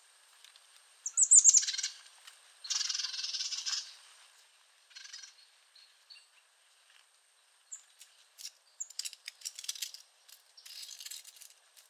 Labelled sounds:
Bridled Titmouse (Baeolophus wollweberi)